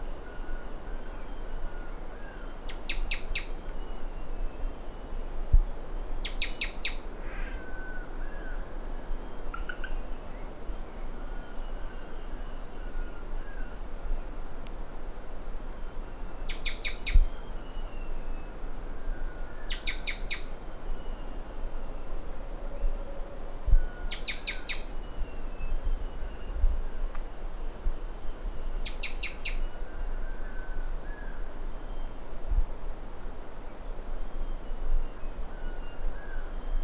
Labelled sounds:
Rufous-breasted Antpitta (Grallaricula leymebambae)
- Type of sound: dawn song